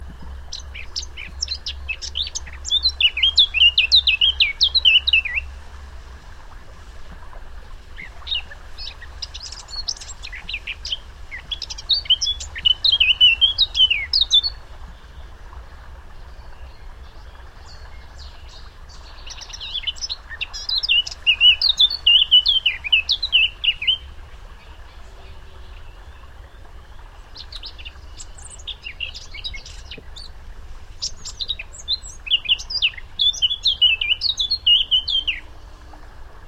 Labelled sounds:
Eurasian Blackcap (Sylvia atricapilla)
- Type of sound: song, water in BG
- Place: Frossay, Loire-Atlantique, Pays de la Loire, France
- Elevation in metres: 0
- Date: 2017-06-04 09:30